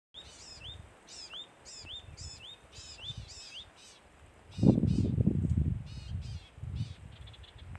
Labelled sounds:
Collared Sunbird (Hedydipna collaris)
- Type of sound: song
- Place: kwakilusu, oloitoktok, Kenya
- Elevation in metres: 1400
- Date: 2020-07-17
- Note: an eastern violet-backed sunbird in the background